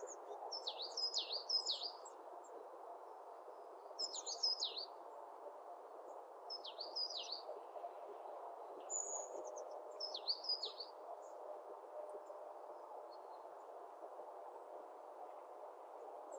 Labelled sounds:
Coal Tit (Periparus ater)
- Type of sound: song